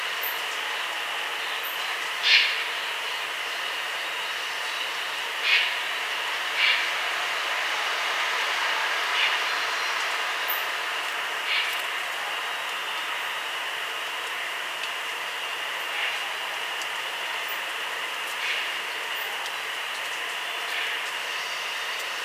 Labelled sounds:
Purple Heron (Ardea purpurea)
- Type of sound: nocturnal flight call
- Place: Montpellier, Hérault, Occitanie, France
- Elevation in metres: 40
- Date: 2023-05-14 21:36